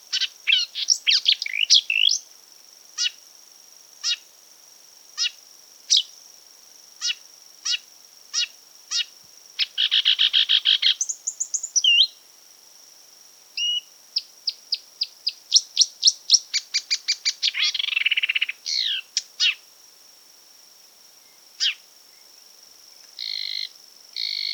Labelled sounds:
Marsh Warbler (Acrocephalus palustris)
- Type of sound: song